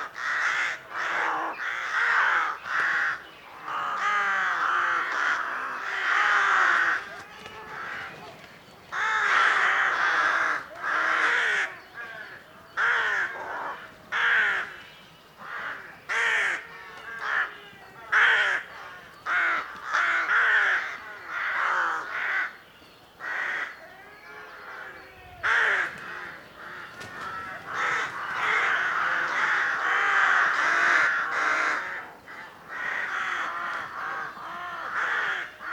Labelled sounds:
Rook (Corvus frugilegus)
- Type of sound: call